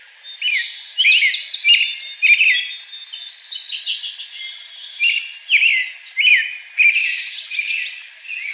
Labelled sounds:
American Robin (Turdus migratorius)
- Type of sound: song
- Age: adult
- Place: Thornton Creek Ravine, Seattle, King County, Washington, United States
- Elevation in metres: 60
- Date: 2020-04-19 06:51
- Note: Bird singing low in canopy in a mixed deciduous evergreen forest in a ravine